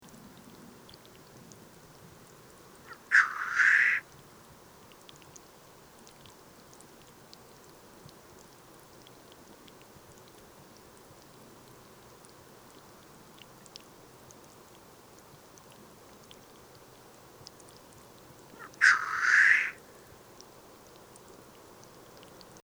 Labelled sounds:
Black Grouse (Lyrurus tetrix)
- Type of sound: call
- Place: Garmisch-Partenkirchen, Upper Bavaria, Bavaria, Germany
- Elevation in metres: 1700
- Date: 2014-05-04 10:00